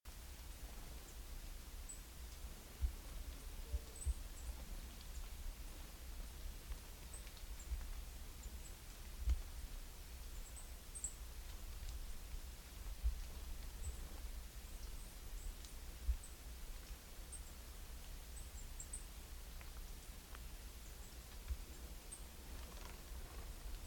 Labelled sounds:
Masked Flowerpiercer (Diglossa cyanea)